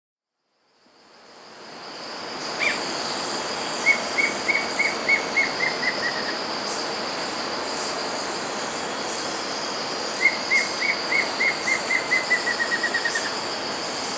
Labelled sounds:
Spot-breasted Antvireo (Dysithamnus stictothorax)
- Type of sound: song
- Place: Guarau, Peruibe, Sao Paulo, Brazil
- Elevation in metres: 120
- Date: 2021-09-12 08:28